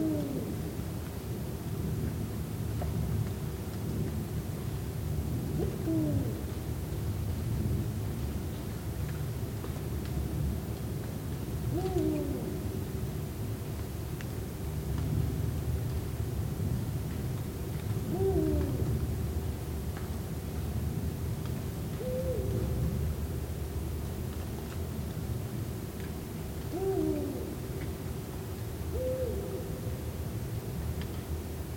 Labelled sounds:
Eurasian Eagle-Owl (Bubo bubo)
- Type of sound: song